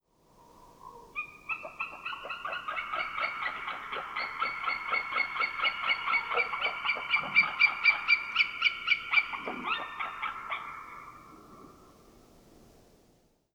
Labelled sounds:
White-tailed Eagle (Haliaeetus albicilla)
- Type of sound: call
- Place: Sjulsmark, Västerbottens län, Sweden
- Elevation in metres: 90
- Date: 2018-12-27 08:00